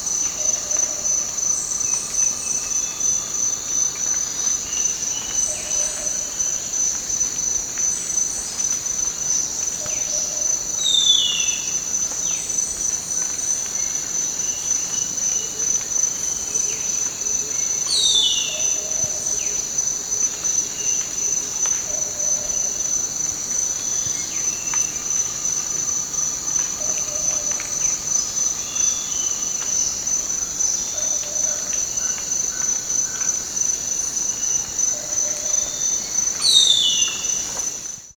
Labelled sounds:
Black-faced Hawk (Leucopternis melanops)
- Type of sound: call?